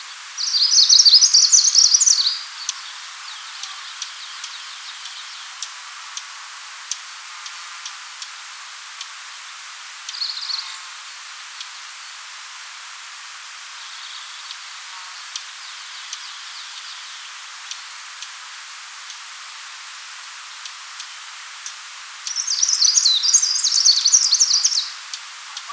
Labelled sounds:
Two-barred Warbler (Phylloscopus plumbeitarsus)
- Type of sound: song
- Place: Baikal Ringing Station, Tankhoy, Irkutsk, Russian Federation
- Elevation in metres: 440
- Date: 2018-06-04 09:48